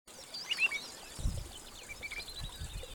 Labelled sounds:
Terek Sandpiper (Xenus cinereus)
- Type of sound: call
- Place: Kolshengel, Kazakhstan
- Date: 2009-05-17 14:00
- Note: calls of migrants